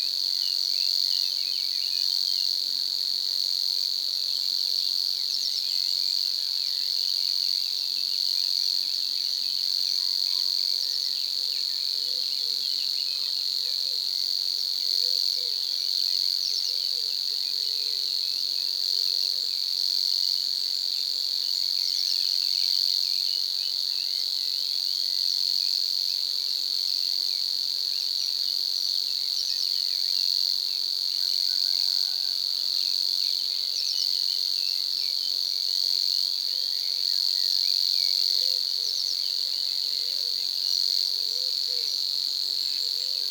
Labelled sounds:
Savi's Warbler (Locustella luscinioides)